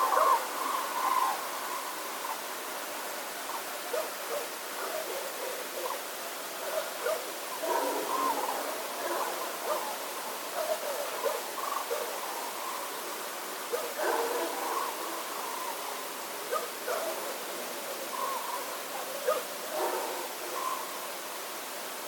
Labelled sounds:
Common Crane (Grus grus)
- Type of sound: nocturnal flight call